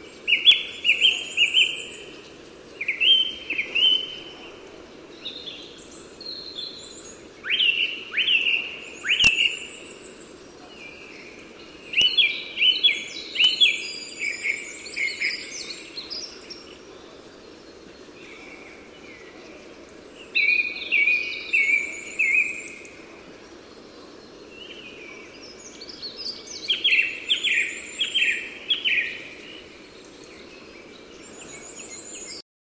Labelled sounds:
Song Thrush (Turdus philomelos)
- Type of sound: song